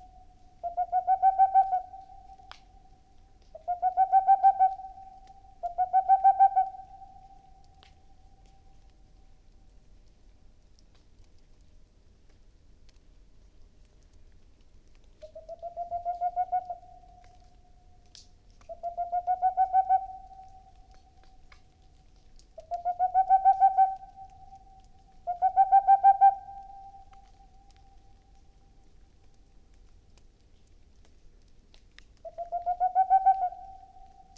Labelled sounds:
Boreal Owl (Aegolius funereus)
- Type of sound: song